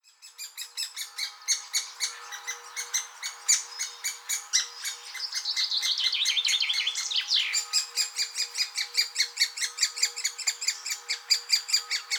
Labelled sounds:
Great Spotted Woodpecker (Dendrocopos major)
- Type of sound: begging call
- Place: Staupshaugen, Levanger, Nord-Trøndelag, Norway
- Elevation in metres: 20
- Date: 2015-06-16 09:00